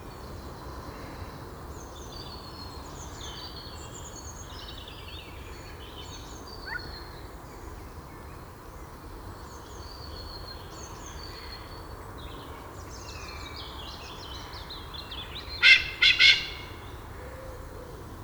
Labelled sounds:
Lady Amherst's Pheasant (Chrysolophus amherstiae)
- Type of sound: call